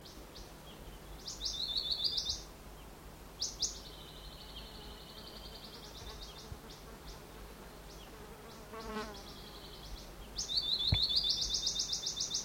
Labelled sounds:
Chinese Leaf Warbler (Phylloscopus yunnanensis)
- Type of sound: song
- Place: Wolong, at Wo Yu Ping, China
- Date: 1999-06-04
- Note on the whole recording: Previously published on AVoCet as AV5440. Certainty: 100%. ID determined by: not specifically indicated; recordist normally sees birds recorded and indicates if any question. Response to playback. GPS: xeno-canto